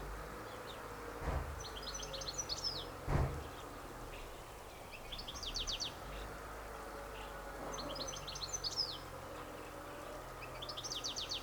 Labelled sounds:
European Goldfinch (Carduelis carduelis)